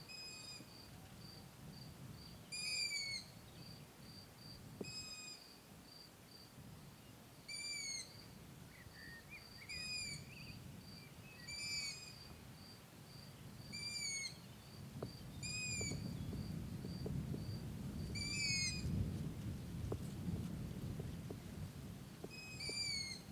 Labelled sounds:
Long-eared Owl (Asio otus)
- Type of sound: begging call